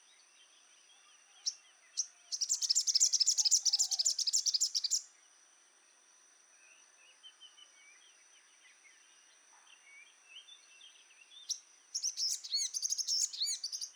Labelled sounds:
Olive-backed Sunbird (Cinnyris jugularis)
- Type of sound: song
- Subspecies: ornatus
- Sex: male
- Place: Tegenungan, Sukawati, Gianyar Regency, Bali, Indonesia
- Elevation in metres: 70
- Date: 2022-06-03 06:30
- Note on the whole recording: Garden in agricultural area. Normalised, 8dB NR, 12dB HP 1kHz